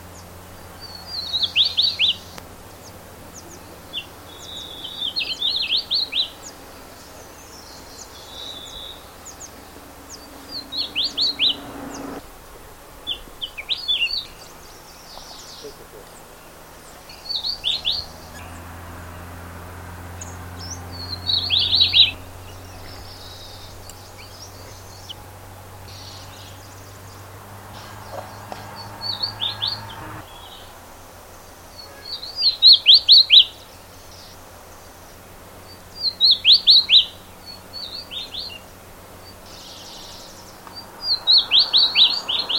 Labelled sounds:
Chestnut-crowned Bush Warbler (Cettia major)
- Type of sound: song
- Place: Balang Shan Pass, Sichuan, China
- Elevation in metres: 4500
- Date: 2015-06-06 10:30